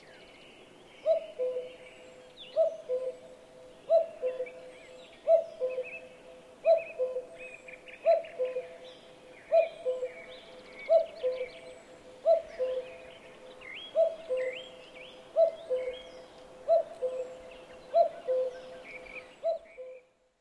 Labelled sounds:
Common Cuckoo (Cuculus canorus)
- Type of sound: song
- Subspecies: canorus
- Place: Bielaviežskaja Pušča, Hajnówka County, Podlaskie Voivodeship, Poland
- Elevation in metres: 140
- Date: 2019-05-04 09:00